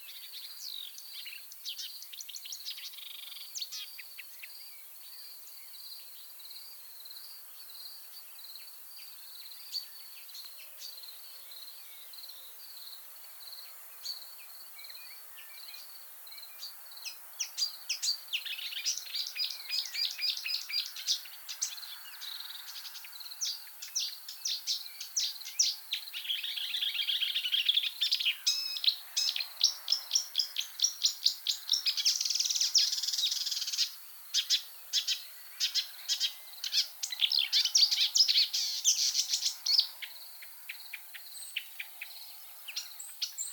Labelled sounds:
Marsh Warbler (Acrocephalus palustris)
- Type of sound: song